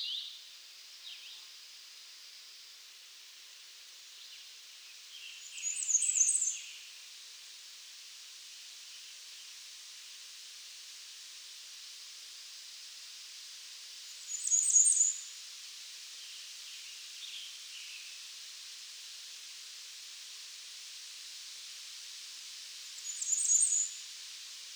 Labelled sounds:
Bay-breasted Warbler (Setophaga castanea)
- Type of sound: song